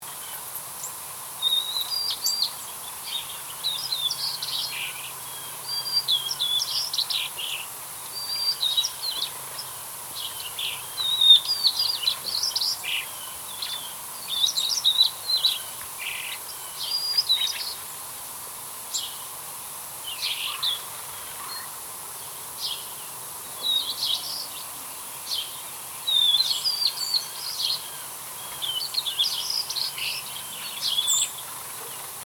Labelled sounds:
White-crowned Sparrow (Zonotrichia leucophrys)
- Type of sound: subsong
- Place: 10043 Sayersbrook Road, Washington County, Missouri, United States
- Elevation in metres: 280
- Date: 2021-01-24 10:30
- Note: Second year bird about 10m away in shrub in rural lawn